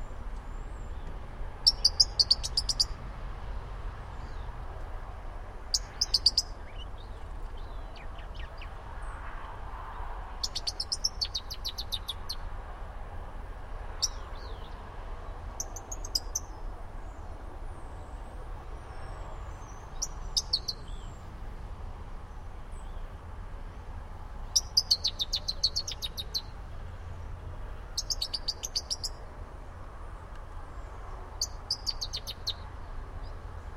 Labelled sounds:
Pyrrhuloxia (Cardinalis sinuatus)
- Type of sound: song